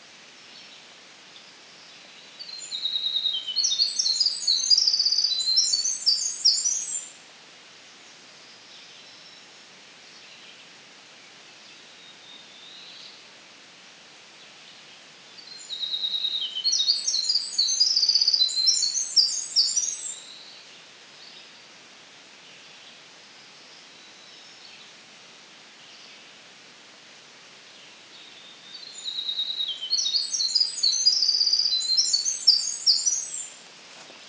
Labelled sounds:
Winter Wren (Troglodytes hiemalis)
- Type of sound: song